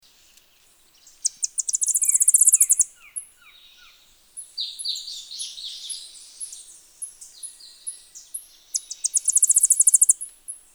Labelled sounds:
Rufous-throated Tanager (Ixothraupis rufigula)
- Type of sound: call
- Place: Chical road, Carchi, Ecuador
- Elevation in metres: 2050
- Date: 2011-08-01 08:00
- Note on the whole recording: natural vocalization; calls from one of a flock of four or five individuals